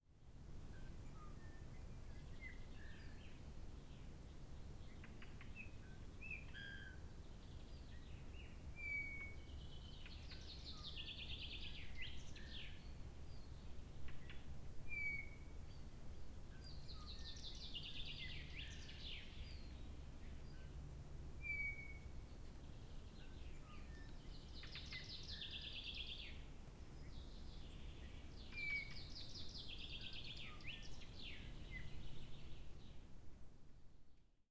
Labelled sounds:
Eurasian Bullfinch (Pyrrhula pyrrhula)
- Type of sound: song
- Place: Gemeinde Dünserberg (near Dünserberg), Feldkirch, Vorarlberg, Austria
- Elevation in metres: 1600
- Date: 2024-03-20 12:00
- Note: subalpine spruce forest wSNR 29db(ISO/ITU)